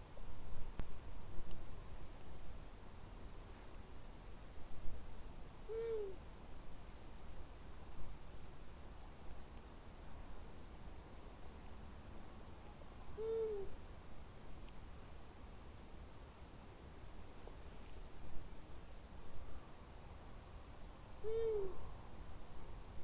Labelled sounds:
Long-eared Owl (Asio otus)
- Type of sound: song